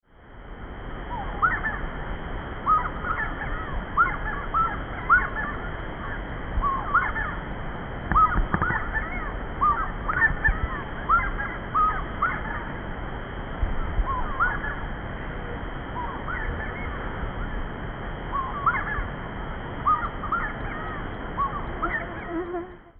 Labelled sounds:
Giant Wood Rail (Aramides ypecaha)
- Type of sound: song
- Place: Eliseu Martins - Piauí State, Brazil
- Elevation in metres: 258
- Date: 2010-08-04 18:16